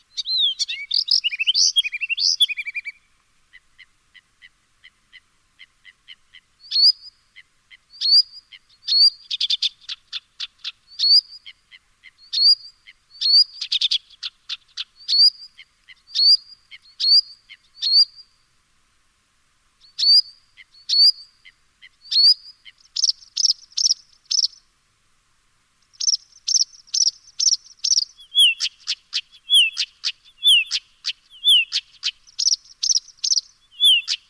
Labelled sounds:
Blyth's Reed Warbler (Acrocephalus dumetorum)
- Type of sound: song